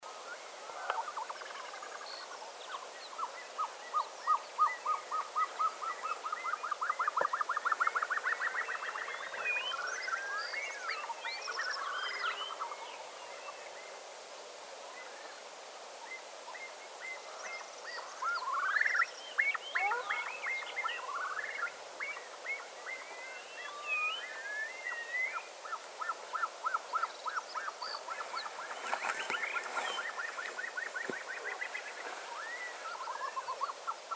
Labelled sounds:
Altai Snowcock (Tetraogallus altaicus)
- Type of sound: song, various calls
- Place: Khokh (Khukh) Lake area, Gurvanbulag, Bayankhongor, Mongolia
- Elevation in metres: 2600
- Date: 2019-06-02 05:28